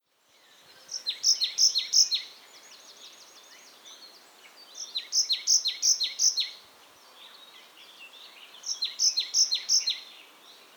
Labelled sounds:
Marsh Tit (Poecile palustris)
- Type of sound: song
- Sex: male
- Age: adult
- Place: Marval, Haute-Vienne, Nouvelle-Aquitaine, France
- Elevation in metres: 340
- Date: 2021-03-30 11:00
- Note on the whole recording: In deciduous woods. Bird in tree directly above